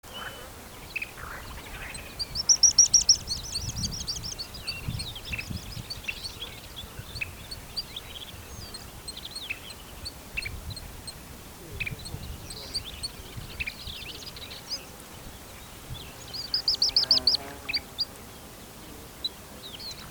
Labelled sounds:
Little Stint (Calidris minuta)
- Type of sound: call
- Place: Karaulbazar District, Bukhara Province, Uzbekistan
- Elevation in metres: 220
- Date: 2014-05-08 07:00